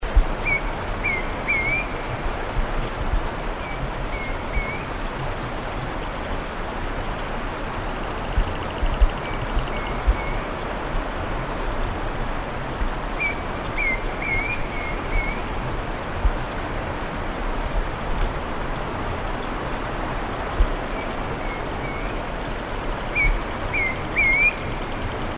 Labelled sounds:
Tawny Antpitta (Grallaria quitensis)
- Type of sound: song
- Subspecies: atuensis
- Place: Rio Lajasbamba, Leimebamba, Amazonas, Peru
- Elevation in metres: 3000
- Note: two birds. jokingly called "Chachapoya Antpitta"